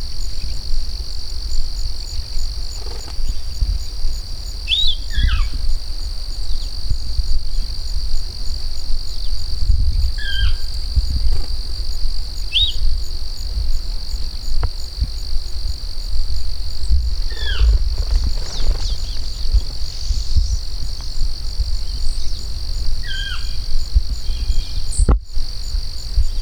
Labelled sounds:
Sora (Porzana carolina)
- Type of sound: call